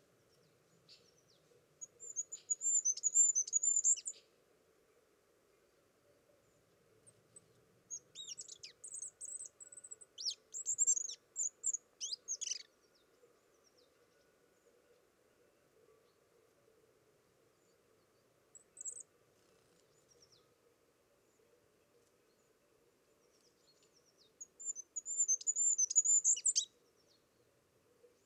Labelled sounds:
Goldcrest (Regulus regulus)